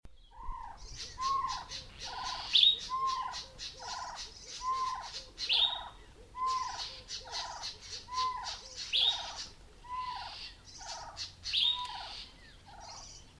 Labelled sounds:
African Barred Owlet (Glaucidium capense)
- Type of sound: call
- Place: Port Alfred, Western District, Eastern Cape, South Africa
- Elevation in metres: 60
- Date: 2015-07-14 16:30